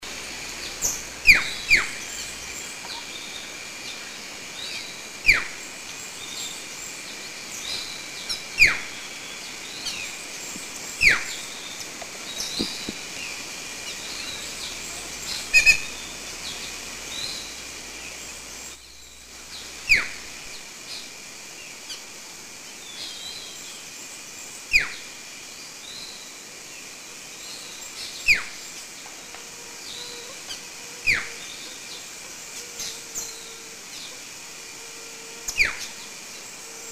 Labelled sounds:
Black-chested Jay (Cyanocorax affinis)
- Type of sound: call
- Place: RNA El Paujil, Serrania de las Quinchas, Santander, Colombia
- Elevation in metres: 300
- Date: 2005-03-07 10:15